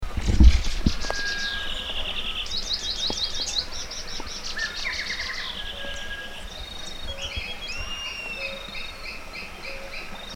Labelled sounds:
Cone-billed Tanager (Conothraupis mesoleuca)
- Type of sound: song
- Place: Pousada Jardim da Amazônia, Brazil
- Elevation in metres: 300
- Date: 2018-07-04 07:00